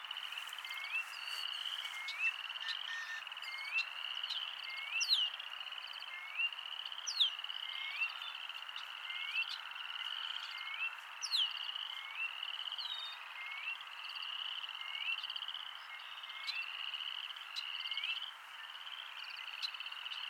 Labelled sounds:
Sora (Porzana carolina)
- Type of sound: song
- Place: Swede Lake marsh, Larimer County, Colorado, United States
- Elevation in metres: 1500
- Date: 2017-05-25 20:45